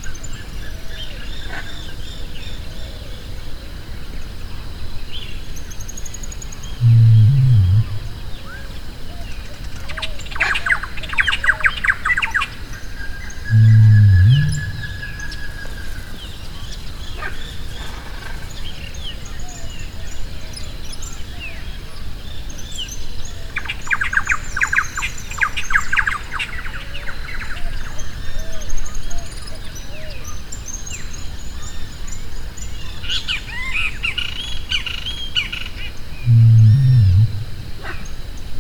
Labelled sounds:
Greater Rhea (Rhea americana)
- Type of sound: song